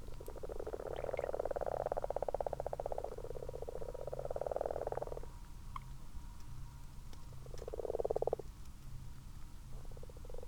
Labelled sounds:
Common Frog (Rana temporaria)
- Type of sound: advertisement call